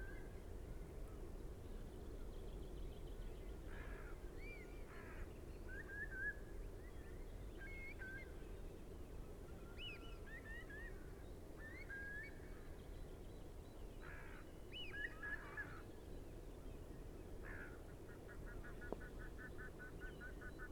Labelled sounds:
Eurasian Curlew (Numenius arquata)